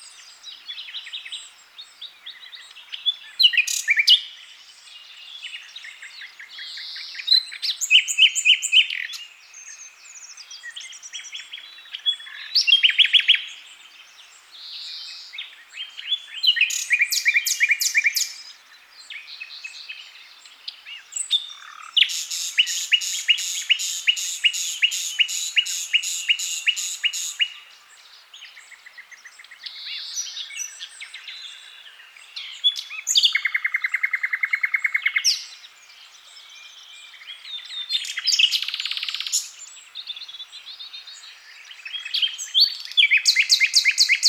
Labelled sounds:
Common Nightingale (Luscinia megarhynchos)
- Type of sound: song